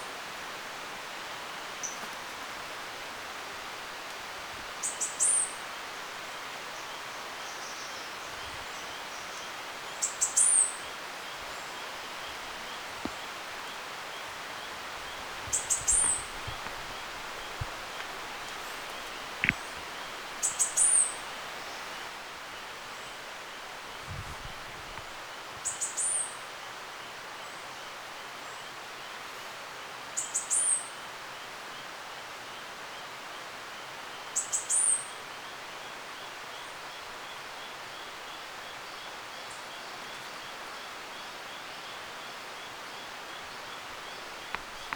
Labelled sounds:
Black-and-gold Tanager (Bangsia melanochlamys)
- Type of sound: song